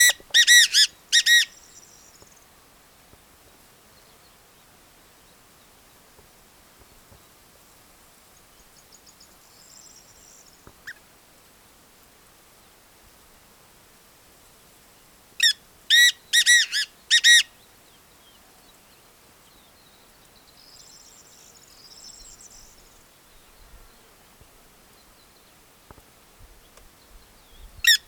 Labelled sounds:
Black Francolin (Francolinus francolinus)
- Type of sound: song
- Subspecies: francolinus
- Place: Erzin, Hatay Province, Turkey
- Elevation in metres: 120
- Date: 2010-04-16 12:00
- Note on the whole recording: Filtering : High pass 1000 hz (Audacity) Amplification (Audacity)